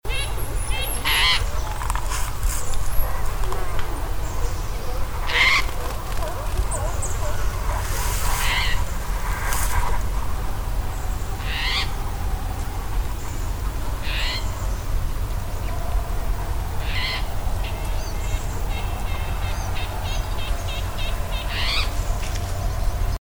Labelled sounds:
Spotted Towhee (Pipilo maculatus)
- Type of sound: call
- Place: Rocky Point Bird Observatory, Metchosin, Vancouver Island, BC, Canada
- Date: 2012-08-16 09:53